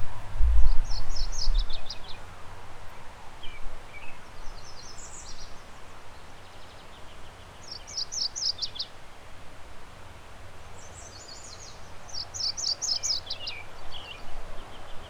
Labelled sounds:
MacGillivray's Warbler (Geothlypis tolmiei)
- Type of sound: song
- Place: Missoula, Missoula County, Montana, United States
- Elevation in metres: 950
- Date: 2018-05-23 14:09
- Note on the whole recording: Along Grant Creek